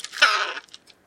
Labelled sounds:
Hooded Crow (Corvus cornix)
- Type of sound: subsong
- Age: juvenile
- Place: Berlin-Kreuzberg, Germany
- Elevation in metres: 40
- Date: 2022-08-29 07:45
- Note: Juvenile Hooded crow's grunt. Urban enviroment with maple, poplar, basswood and plane trees, and also some bushes and lawns. Feeding place covered with gravel. WS853. Gain: 12.5 dB; NR: -9 dB; LPF: No; HPF: No. 14°C, light wind w, overcast sky. Bird ID verified by automatic wildlife camera